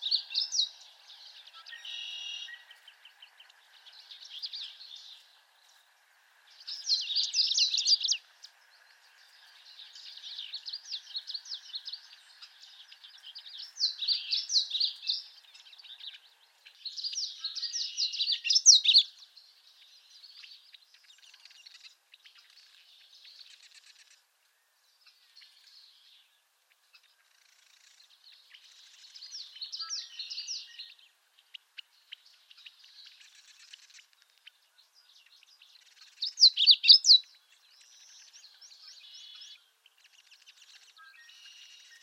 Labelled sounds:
Common Yellowthroat (Geothlypis trichas)